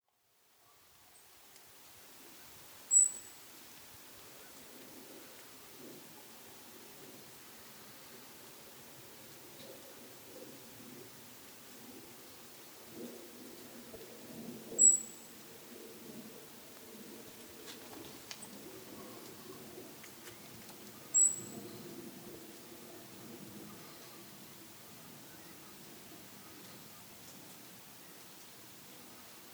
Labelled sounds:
Common Firecrest (Regulus ignicapilla)
- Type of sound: call
- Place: Ripe di Civitella, TE, Italy
- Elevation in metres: 700
- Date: 2024-01-08 16:00